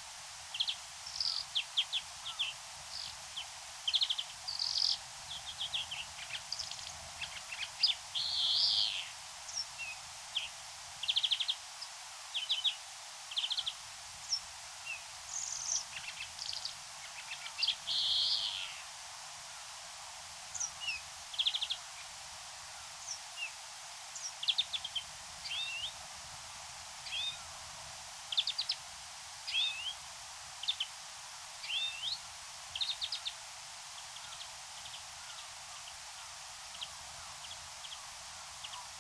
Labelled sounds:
European Greenfinch (Chloris chloris)